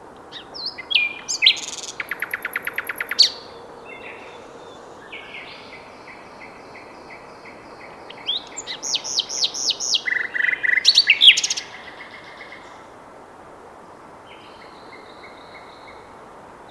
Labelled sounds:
Common Nightingale (Luscinia megarhynchos)
- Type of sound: song